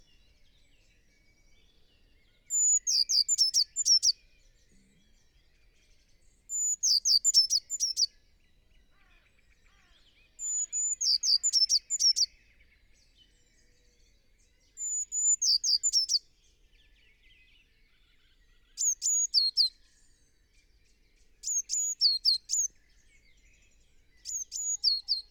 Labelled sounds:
Eurasian Blue Tit (Cyanistes caeruleus)
- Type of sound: call, song
- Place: Ryedale District (near Helperthorpe), North Yorkshire, England, United Kingdom
- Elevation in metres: 80
- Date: 2017-04-21 05:19